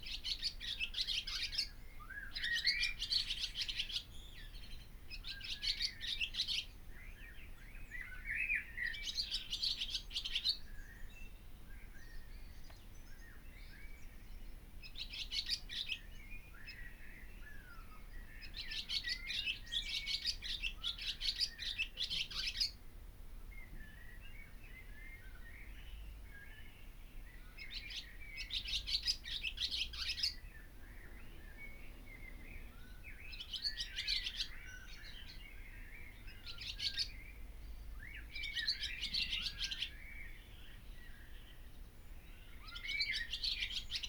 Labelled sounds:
Barn Swallow (Hirundo rustica)
- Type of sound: song